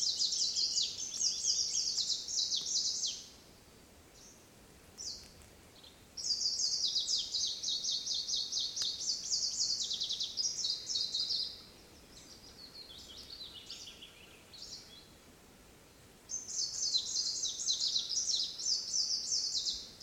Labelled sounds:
Greenish Warbler (Phylloscopus trochiloides)
- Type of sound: song